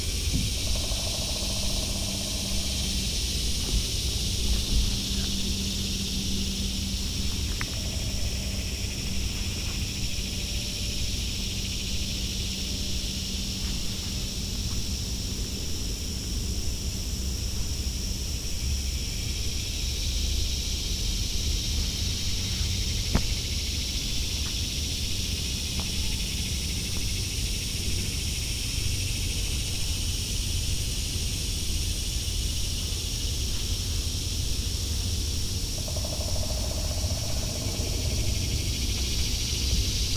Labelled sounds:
Pileated Woodpecker (Dryocopus pileatus)
- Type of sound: drumming
- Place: Great SWamp NWR, Morris County, New Jersey, United States
- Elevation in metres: 70
- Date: 2021-08-27 08:00
- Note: Swampy hardwood forest